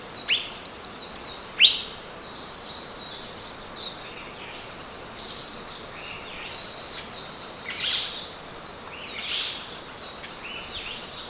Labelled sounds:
Hawaii Elepaio (Chasiempis sandwichensis)
- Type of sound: call, song
- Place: Kipuka Ki, Mauna Loa rd, Hawaii (Big island), United States
- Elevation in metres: 1300
- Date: 2017-08-13 09:18
- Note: The twice repeated call at 00:00 sounds like Hawaii Elepaio (Chasiempis sandwichensis) and the song/call at 00:07.5 has a general character of Hawaii Elepaio, but I failed finding an exact match. What I believe is Japanese white-eye is heard in the background throughout the recording. In addition, there is a second background call at 00:04. A better recording of that call is XC385495. Sony PCM-M10 internal microphones with Reinhardt windscreen